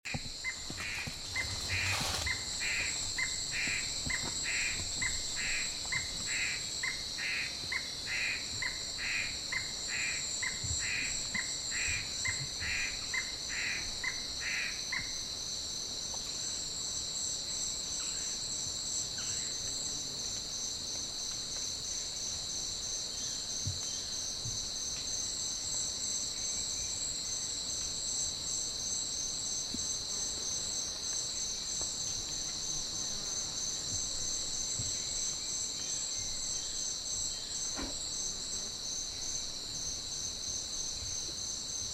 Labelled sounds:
Grey Antbird (Cercomacra cinerascens)
- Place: PNN Chiribiquete, cunaré- Amú, Colombia
- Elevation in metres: 350
- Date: 2001-01-02